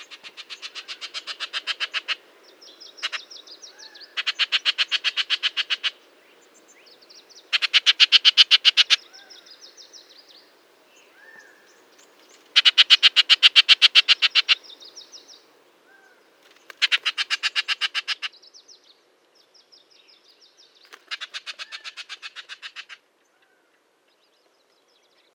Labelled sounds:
Bullock's Oriole (Icterus bullockii)